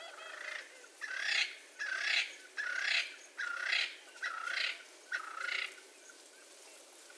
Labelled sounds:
Double-spurred Spurfowl (Pternistis bicalcaratus)
- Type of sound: song
- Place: Ndiedieng (near Kaolack), Kaolack, Kaolack Region, Senegal
- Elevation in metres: 0
- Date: 2023-02-07 08:30